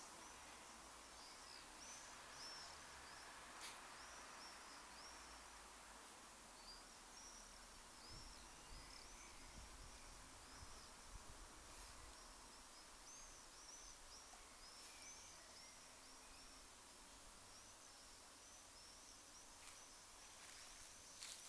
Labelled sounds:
Common Swift (Apus apus)